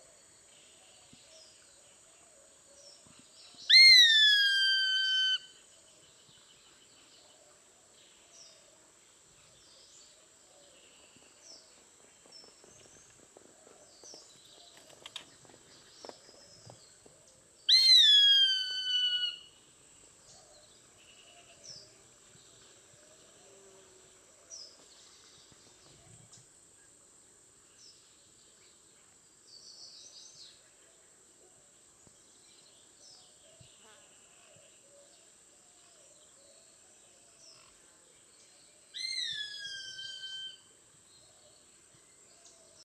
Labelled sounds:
Grey Hawk (Buteo plagiatus)
- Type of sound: call